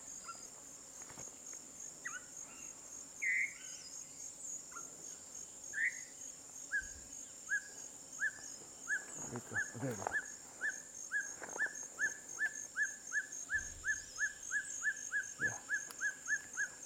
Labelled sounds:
Black-striped Sparrow (Arremonops conirostris)
- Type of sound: song